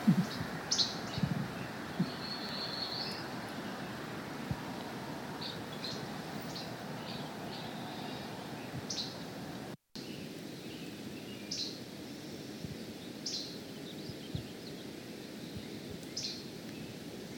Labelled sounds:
Least Flycatcher (Empidonax minimus)
- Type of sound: call, song
- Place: Williamson Lake, near Revelstoke, Columbia-Shuswap, British Columbia, Canada
- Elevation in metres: 460
- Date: 2017-05-31 15:00
- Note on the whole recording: Could you tell me what birds are heard? Thanks a lot